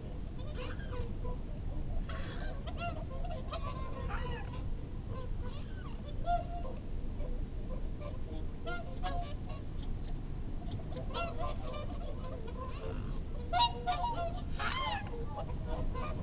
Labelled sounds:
Whooper Swan (Cygnus cygnus)